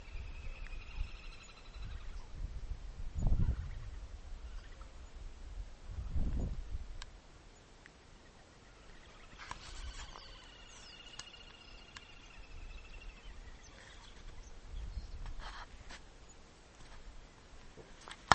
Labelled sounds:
Little Grebe (Tachybaptus ruficollis)
- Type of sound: duet, song
- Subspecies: ruficollis
- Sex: female, male
- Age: adult
- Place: Gmina Spytkowice (near Spytkowice), Powiat wadowicki, Małopolskie, Poland
- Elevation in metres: 220
- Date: 2021-04-25 11:25